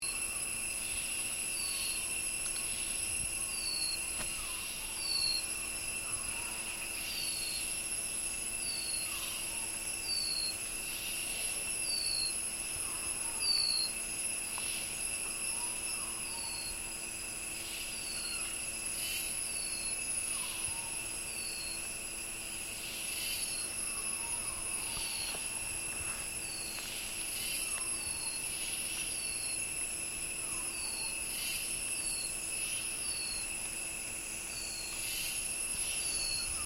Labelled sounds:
Little Slaty Flycatcher (Ficedula basilanica)
- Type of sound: call
- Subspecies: basilanica
- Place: Mindanao; Zamboanga, Pasonanca Watershed Reserve, Cabonegro, Philippines
- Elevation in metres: 650
- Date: 2009-12-10
- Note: Previously published on AVoCet as AV10929. Certainty: 100%. ID determined by: not specifically indicated; recordist normally sees birds recorded and indicates if any question. GPS: estimate from Google Earth